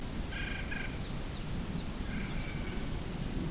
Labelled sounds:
White-breasted Nuthatch (Sitta carolinensis)
- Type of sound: call
- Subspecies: tenuissima
- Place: Mono Mills, Inyo National Forest, Mono County, California, United States
- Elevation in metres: 2200
- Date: 2013-12-01 09:44
- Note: Recorded in an open Jeffrey Pine forest near Mono Lake. Equipment: Olympus LS-10 recorder and a Sennheiser MKE-400 microphone. Modifications to the file: cropped and amplified by 10 dB. The red crossbills were flight call type 2s